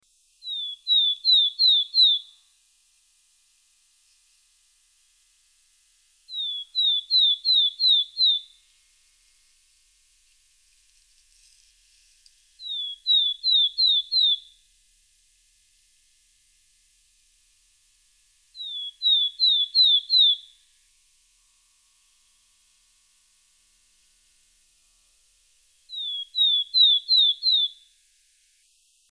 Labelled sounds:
Willow Tit (Poecile montanus)
- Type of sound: call
- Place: Norway Atnsjomyrene, Rondane National Park, County of Hedmark, Norway
- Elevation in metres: 750
- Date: 2013-02-14 15:30